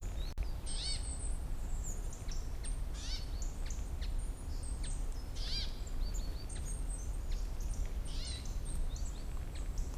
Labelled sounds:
Brambling (Fringilla montifringilla)
- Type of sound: call, flight call
- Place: Dahme-Spreewald (near Heidesee), Brandenburg, Germany
- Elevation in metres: 40
- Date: 2014-11-13 08:50